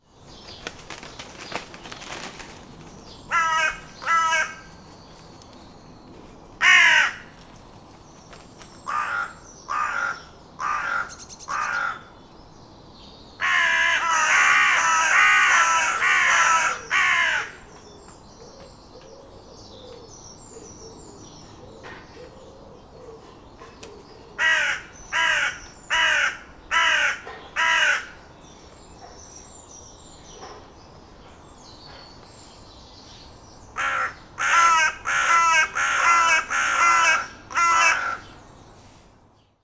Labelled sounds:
Carrion Crow (Corvus corone)
- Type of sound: Call
- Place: Bowling Green Marsh, Topsham, Devon, United Kingdom
- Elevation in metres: 6
- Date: 2012-04-27